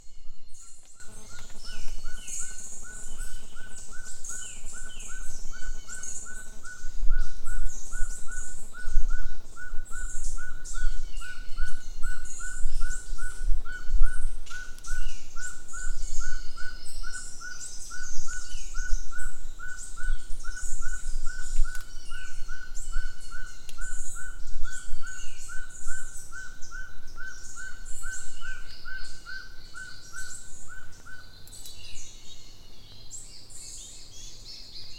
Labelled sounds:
Cloud-forest Pygmy Owl (Glaucidium nubicola)
- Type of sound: song
- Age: adult
- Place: Gustavo H. Kattan Biological Station, Colombia
- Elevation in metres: 1932
- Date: 2020-12-10 12:20